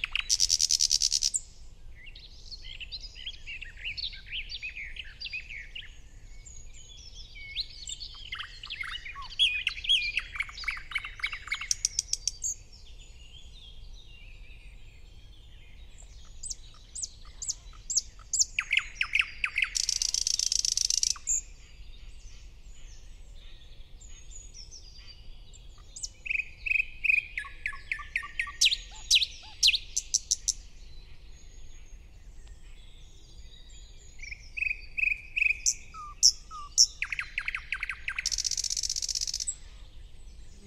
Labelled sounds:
Thrush Nightingale (Luscinia luscinia)
- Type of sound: song